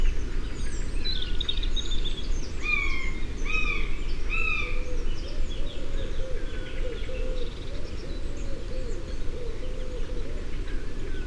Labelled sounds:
Common Buzzard (Buteo buteo)
- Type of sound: call
- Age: juvenile
- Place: Ryedale District (near Helperthorpe), North Yorkshire, England, United Kingdom
- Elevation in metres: 80
- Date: 2010-08-01 07:22
- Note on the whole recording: Buzzard ... fledged recently calls ... not filtered ... parabolic ... bird scarers